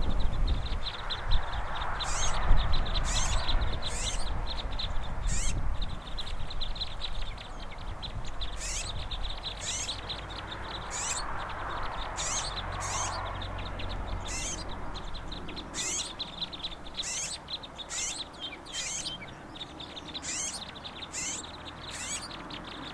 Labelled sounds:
European Serin (Serinus serinus)
- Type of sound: call